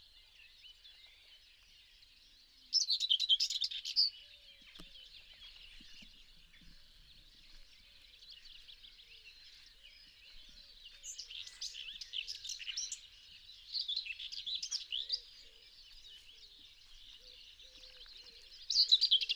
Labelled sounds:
Common Whitethroat (Curruca communis)
- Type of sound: song